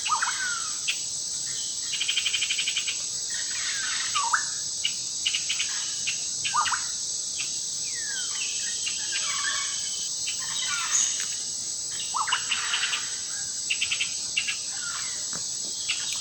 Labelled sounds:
Fasciated Antshrike (Cymbilaimus lineatus)